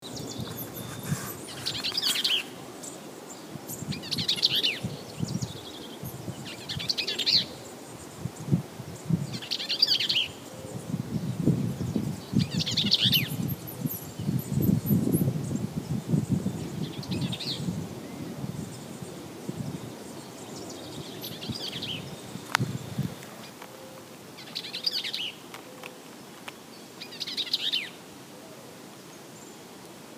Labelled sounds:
Bell's Vireo (Vireo bellii)
- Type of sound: song
- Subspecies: pusillus
- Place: Spring Valley, San Diego County, California, United States
- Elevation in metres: 90
- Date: 2015-04-26 18:20